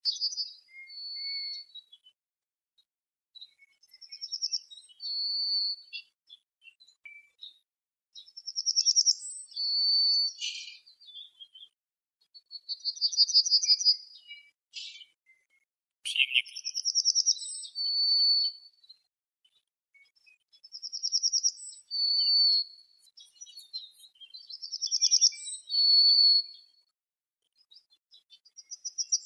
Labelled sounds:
Yellowhammer (Emberiza citrinella)
- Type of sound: song
- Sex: male
- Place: Gmina Gryfino, Gryfino County, West Pomeranian Voivodeship, Poland
- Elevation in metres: 30
- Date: 2014-05-04 13:00
- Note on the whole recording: Recording: Shortened intervals, noise filtered and normalized. Habitat: riparian vegetation in rural area Distance: 100-150m